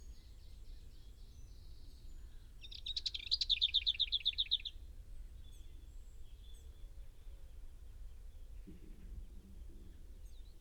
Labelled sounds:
Lesser Whitethroat (Curruca curruca)
- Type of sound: song
- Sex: male
- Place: Ryedale District (near West Heslerton), North Yorkshire, England, United Kingdom
- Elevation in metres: 170
- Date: 2015-06-04 06:45